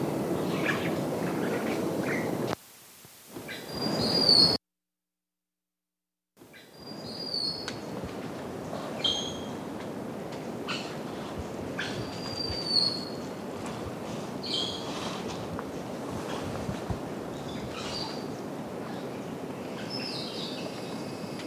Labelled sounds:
Red-bellied Grackle (Hypopyrrhus pyrohypogaster)